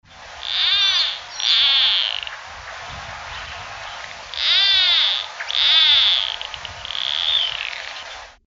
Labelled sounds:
White-tipped Plantcutter (Phytotoma rutila)
- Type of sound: song
- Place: Tilcara, Jujuy, Argentina
- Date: 2005-01-28